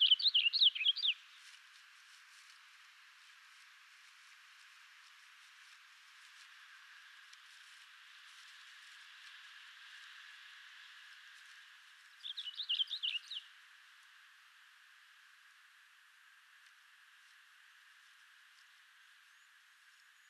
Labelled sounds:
Cassin's Finch (Haemorhous cassinii)
- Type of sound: song